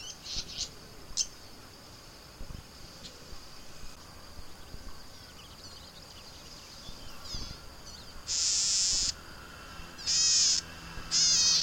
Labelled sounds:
Golden-headed Cisticola (Cisticola exilis)
- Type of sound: song